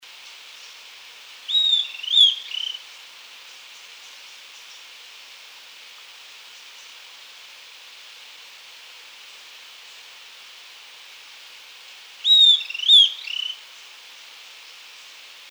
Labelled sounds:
Southern Antpipit (Corythopis delalandi)
- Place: Parque Nacional da Serra dos Órgãos. Vale do Garrafão, Brazil
- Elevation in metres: 500
- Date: 1999-06-28 07:00